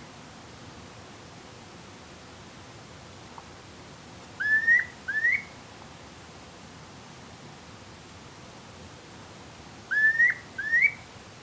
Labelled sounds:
Santa Marta Antpitta (Grallaria bangsi)
- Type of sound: song